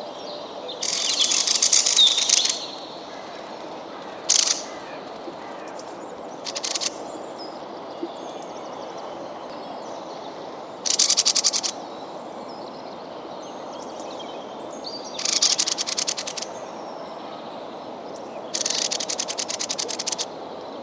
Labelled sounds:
Mistle Thrush (Turdus viscivorus)
- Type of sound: call